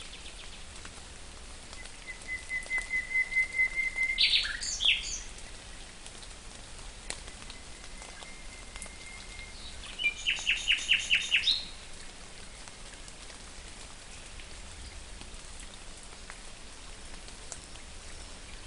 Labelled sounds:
Common Nightingale (Luscinia megarhynchos)
- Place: Lipoi, Italy
- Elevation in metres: 300
- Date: 2011-04-29